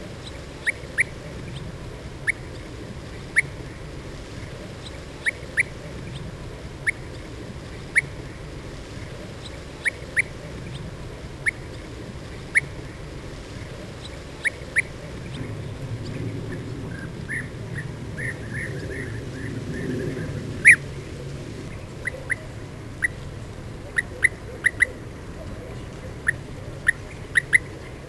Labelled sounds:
European Bee-eater (Merops apiaster)
- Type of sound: call
- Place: La Voltina, Grosseto, Italy
- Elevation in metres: 10
- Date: 2007-07-21 10:30